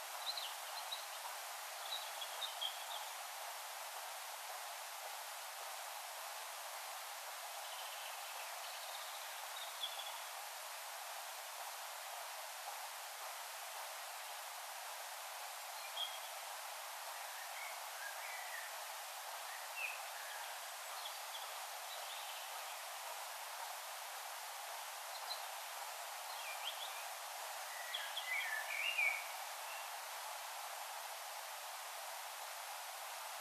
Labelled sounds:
Song Thrush (Turdus philomelos)
- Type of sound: song